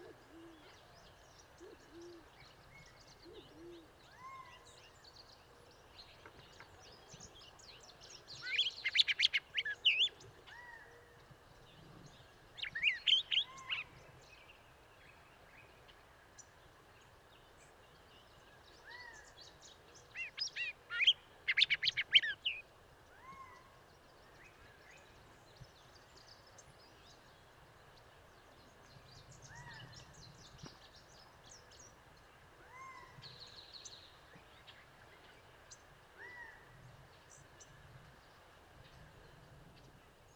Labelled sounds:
Curve-billed Thrasher (Toxostoma curvirostre)